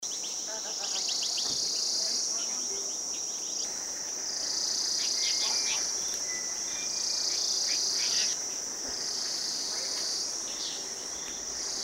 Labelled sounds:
Nepal Fulvetta (Alcippe nipalensis)
- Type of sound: call
- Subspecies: nipalensis
- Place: Zhemgang, Bhutan
- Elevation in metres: 1900
- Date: 2012-11-14 14:00